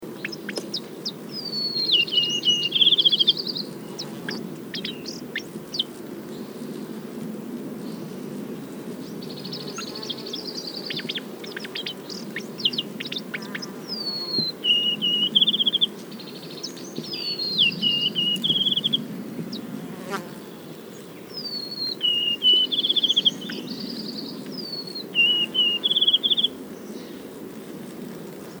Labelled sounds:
Golden-crowned Sparrow (Zonotrichia atricapilla)
- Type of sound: song
- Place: Sand Creek Road, Colusa County, California, United States
- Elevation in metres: 140
- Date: 2016-04-20 09:37
- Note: While not a perfect match for any of the common dialects (see Shizuki et al. 2016. Auk 133:520), most closely resembles either Song Type 3 or 5, both found in se Alaska and nw Canada